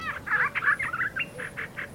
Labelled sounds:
Simple Greenbul (Chlorocichla simplex)
- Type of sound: song
- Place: Grand-Bassam, Sud-Comoé, Ivory Coast
- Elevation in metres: 0
- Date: 2017-01-11 08:30
- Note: In dense shrubs next to a pond, nor far from the sea